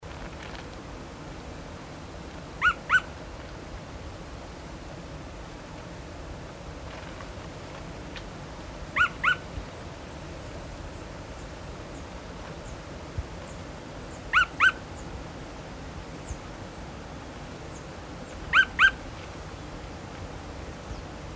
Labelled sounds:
Blackish Tapaculo (Scytalopus latrans)
- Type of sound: call
- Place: Zamora-Chinchipe: Reserva Tapichalaca, near Q. Cristopher Parson, Ecuador
- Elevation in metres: 2100
- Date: 2004-02-07 18:30